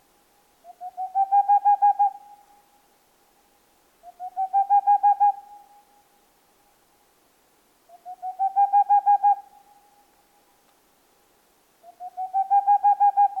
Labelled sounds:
Boreal Owl (Aegolius funereus)
- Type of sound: song
- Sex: male
- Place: Stolowe Mts. National Park, near Kudowa-Zdroj, Poland
- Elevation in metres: 700
- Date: 2019-06-03 22:15